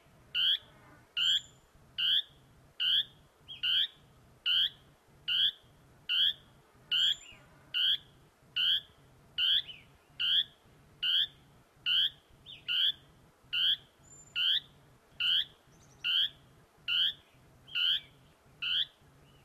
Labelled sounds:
Dusky Tapaculo (Scytalopus fuscus)
- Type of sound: song